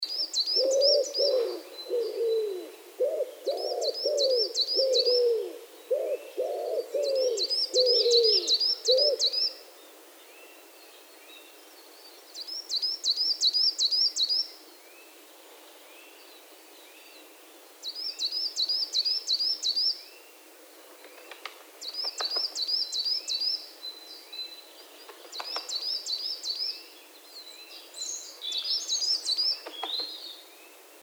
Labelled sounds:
Common Wood Pigeon (Columba palumbus)
- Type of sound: song
- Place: Fiby Urskog, Uppland, Sweden
- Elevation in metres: 50
- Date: 2011-04-23 08:30